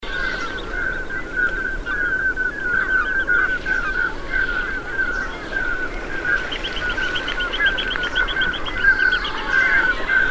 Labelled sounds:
Common Scoter (Melanitta nigra)
- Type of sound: call
- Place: Baltic Sea near Juminda, Estonia
- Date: 2010-05-01 12:00
- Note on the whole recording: At least 2 different type of call, Velvet Scoter in 15s, 26s, 47s